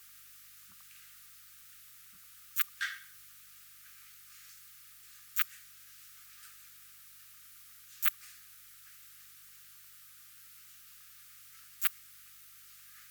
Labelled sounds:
Sickle-bearing Bush-cricket (Phaneroptera falcata)
- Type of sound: calling song